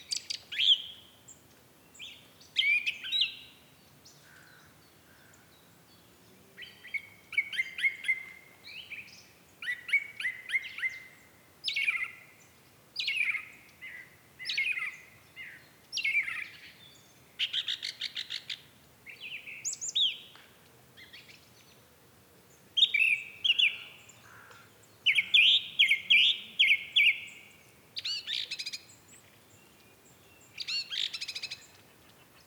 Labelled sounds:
Song Thrush (Turdus philomelos)
- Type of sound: song